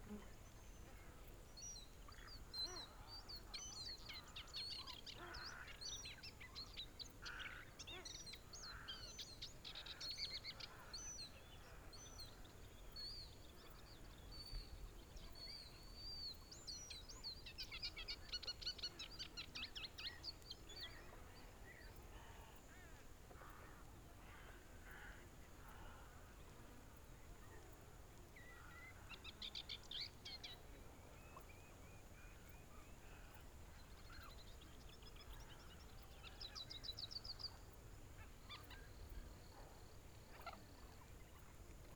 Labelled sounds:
Moustached Warbler (Acrocephalus melanopogon)
- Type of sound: song